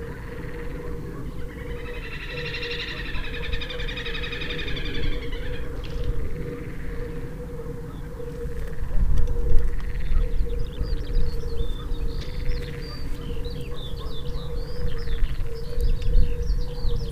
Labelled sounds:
Little Grebe (Tachybaptus ruficollis)
- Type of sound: song